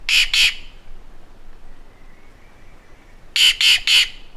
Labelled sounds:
Inca Jay (Cyanocorax yncas)
- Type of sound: call
- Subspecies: yncas
- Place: Cabañas San Isidro, Cosanga, Quijos, Napo, Ecuador
- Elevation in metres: 2100
- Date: 2022-07-15 08:00